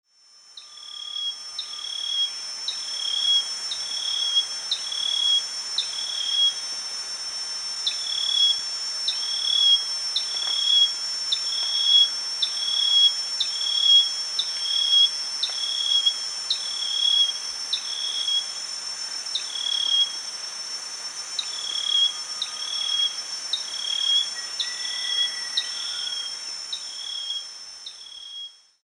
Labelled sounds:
Dark-necked Tailorbird (Orthotomus atrogularis)
- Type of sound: song
- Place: Danum Valley, Sabah, Borneo, Malaysia
- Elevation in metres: 240